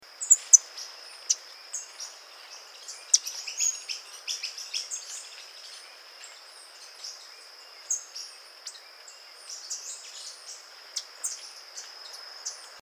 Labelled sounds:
Rufous-crested Tanager (Creurgops verticalis)
- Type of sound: call
- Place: La Cumbre, Villa Rica, Pasco, Peru
- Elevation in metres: 2100
- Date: 2009-11-22 10:00